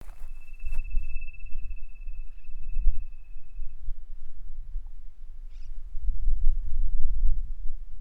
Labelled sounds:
Spotted Nothura (Nothura maculosa)
- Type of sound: song
- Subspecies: chacoensis
- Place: Presidente Hayes, Paraguay
- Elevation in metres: 120
- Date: 2016-08-29 05:53
- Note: Open field. Several birds calling in response to playback of Nothura maculosa recording XC319690